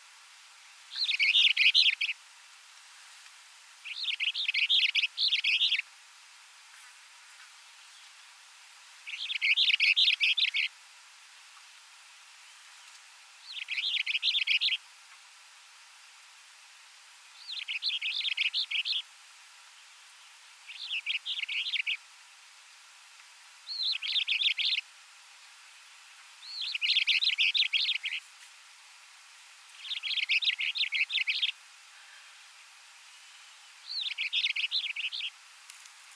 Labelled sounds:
Abyssinian Wheatear (Oenanthe lugubris)
- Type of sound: song
- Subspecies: schalowi
- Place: Near park entrance, Hell's Gate National Park, Naivasha, Nakuru County, Kenya
- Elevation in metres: 1943
- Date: 2022-08-28 12:35